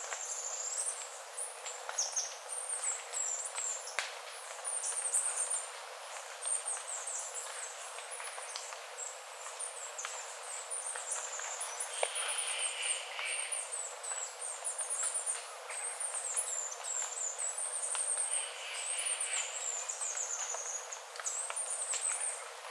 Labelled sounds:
Handsome Flycatcher (Nephelomyias pulcher)
- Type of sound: call